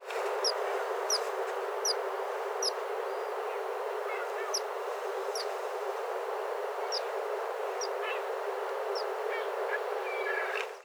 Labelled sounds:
White-rumped Sandpiper (Calidris fuscicollis)
- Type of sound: flight call
- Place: Humedal Río Elqui (near La Serena), Elqui Province, Coquimbo, Chile
- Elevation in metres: 0
- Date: 2022-03-27 10:30